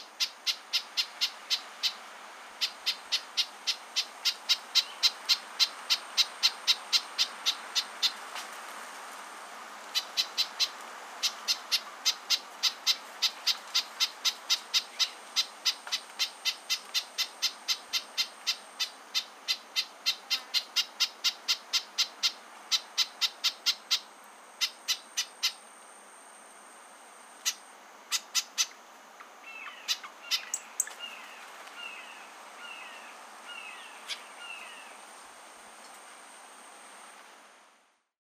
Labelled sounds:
White-eyed Vireo (Vireo griseus)
- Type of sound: alarm call